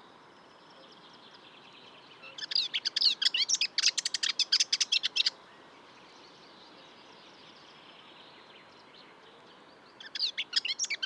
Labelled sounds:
Eastern Subalpine Warbler (Curruca cantillans)
- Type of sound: song